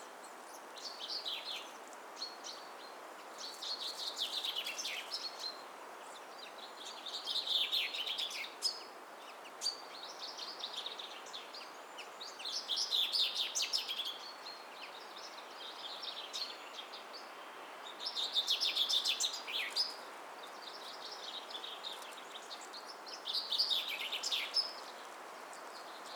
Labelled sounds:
Common Chaffinch (Fringilla coelebs)
- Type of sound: song